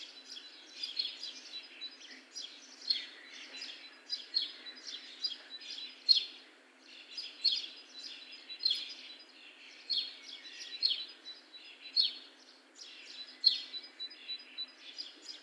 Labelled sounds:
Great Tit (Parus major)
- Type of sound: song